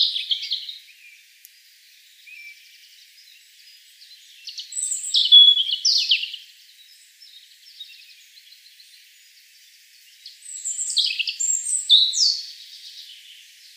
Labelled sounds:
European Robin (Erithacus rubecula)
- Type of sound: song